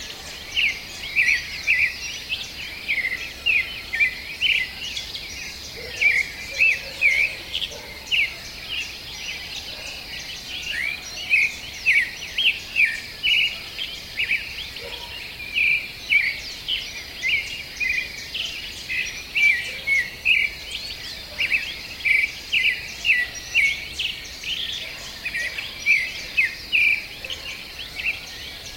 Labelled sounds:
Creamy-bellied Thrush (Turdus amaurochalinus)
- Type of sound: song